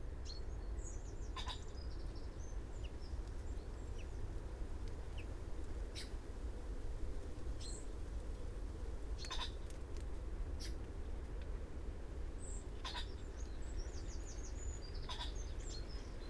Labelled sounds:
Common Pheasant (Phasianus colchicus)
- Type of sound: call